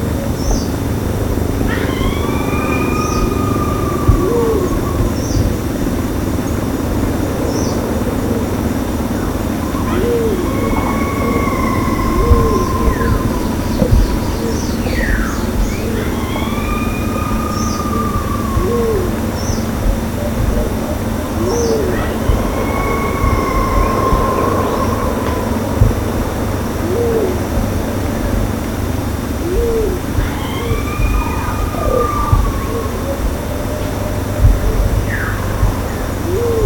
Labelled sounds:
Philippine Megapode (Megapodius cumingii)
- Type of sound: song